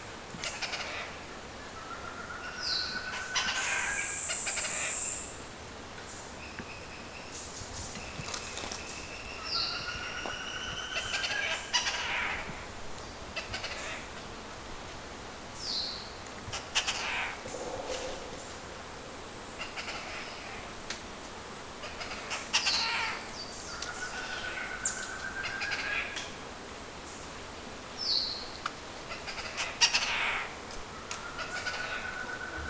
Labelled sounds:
Squirrel Cuckoo (Piaya cayana)
- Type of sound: song